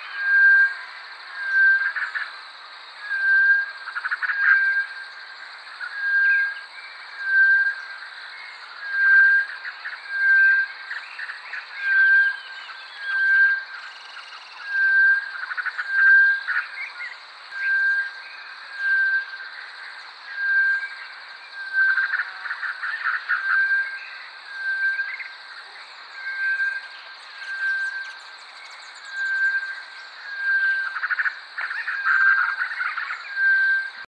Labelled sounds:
East Coast Boubou (Laniarius sublacteus)
- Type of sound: song